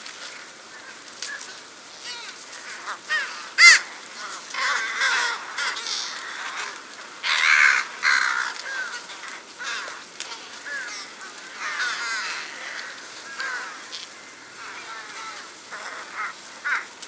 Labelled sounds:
American Crow (Corvus brachyrhynchos)
- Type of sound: call